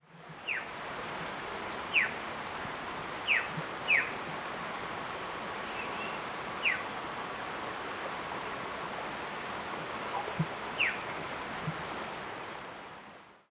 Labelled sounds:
Plush-crested Jay (Cyanocorax chrysops)
- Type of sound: call
- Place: Refugio Los Volcanes, Bolivia
- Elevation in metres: 1100
- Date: 2015-08-28 18:30